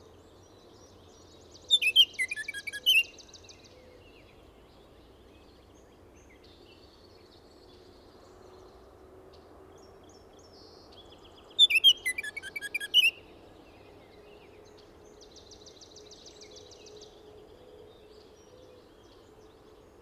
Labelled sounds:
Baltimore Oriole (Icterus galbula)
- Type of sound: song